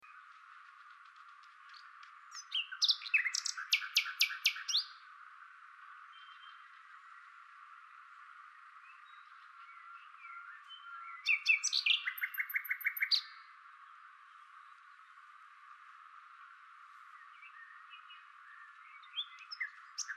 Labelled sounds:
Common Nightingale (Luscinia megarhynchos)
- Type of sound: song
- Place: Poznań, Wielkopolskie Voivodeship, Poland
- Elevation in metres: 75
- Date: 2012-04-26 7:00